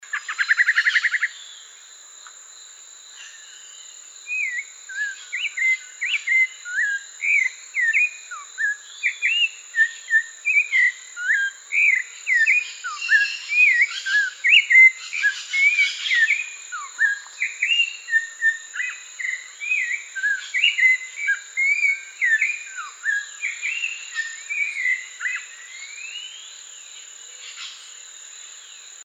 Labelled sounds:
Clay-colored Thrush (Turdus grayi)
- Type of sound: call, song
- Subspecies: grayi
- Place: Paval, Chiapas, Mexico
- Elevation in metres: 500
- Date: 2015-03-28 17:59
- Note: Phillips 1991 p. 68 gives Mapastepec for this subspecies, leaving it very close to linnaei at El Triunfo; not sure what is going on